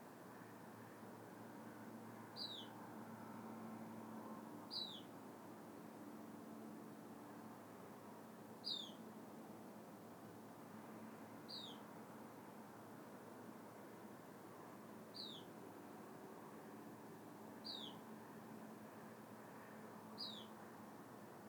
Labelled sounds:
Black Phoebe (Sayornis nigricans)
- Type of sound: call